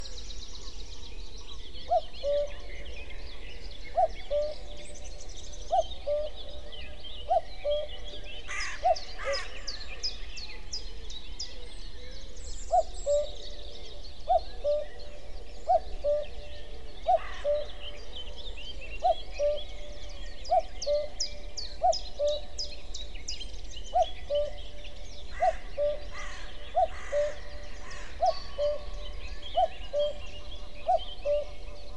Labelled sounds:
Common Cuckoo (Cuculus canorus)
- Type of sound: song
- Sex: male
- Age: adult
- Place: Bishops Wood, near Chipnall, Shropshire/Staffordshire, England, United Kingdom
- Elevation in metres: 140
- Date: 2021-05-03 06:00
- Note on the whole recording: Male typical song